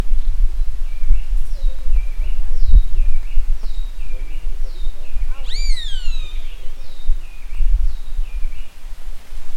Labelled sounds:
Grey-breasted Wood Wren (Henicorhina leucophrys)
- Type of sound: song
- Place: San Andrés de Cuerquía, Antioquia, Colombia
- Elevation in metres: 2600
- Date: 2016-04-20 08:30
- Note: A duet was heard on undergrown in forest edge of montane forest. Recording distance was 30 meters. Cut was amplified ( 6 db) but not edited to avoid lose the coherence of the song